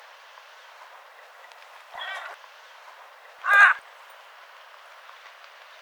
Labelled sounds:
Little Egret (Egretta garzetta)
- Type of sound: alarm call, flight call
- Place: Castiglione della Pescaia, Provincia di Grosseto, Toscana, Italy
- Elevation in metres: 0
- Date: 2014-10-31 09:00